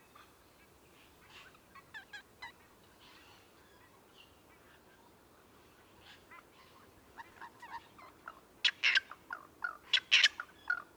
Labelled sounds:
Little Wattlebird (Anthochaera chrysoptera)